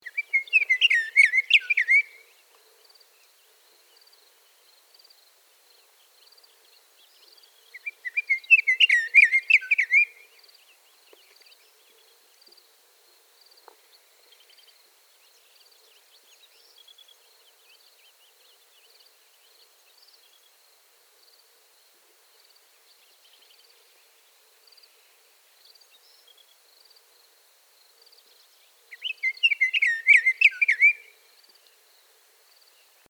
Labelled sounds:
Scott's Oriole (Icterus parisorum)
- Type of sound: song
- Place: Blue Creek, Big Bend Naitonal Park, Brewster Co., Texas, United States
- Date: 2009-05-17 08:00